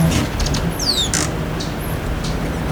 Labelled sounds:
Gorgeted Woodstar (Chaetocercus heliodor)
- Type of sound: flight call
- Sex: female
- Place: Baeza, Quijos, Napo, Ecuador
- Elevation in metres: 1900
- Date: 2023-10-04 14:00